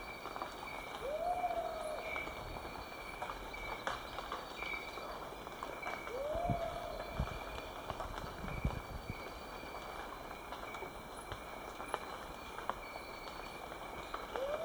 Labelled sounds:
Black-banded Owl (Strix huhula)
- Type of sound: call